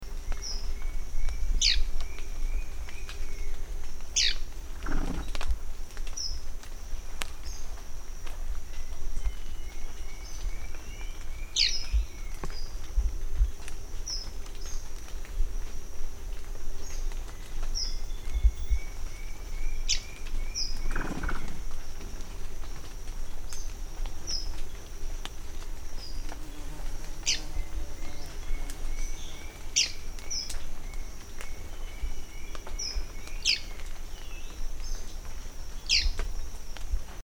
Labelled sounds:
White-bearded Manakin (Manacus manacus)
- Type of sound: call
- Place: Porto Velho, Rondônia, Brazil
- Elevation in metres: 100
- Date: 2015-08-19 09:00